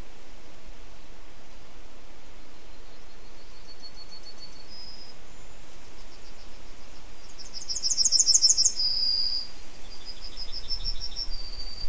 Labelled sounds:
Yellowhammer (Emberiza citrinella)
- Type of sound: song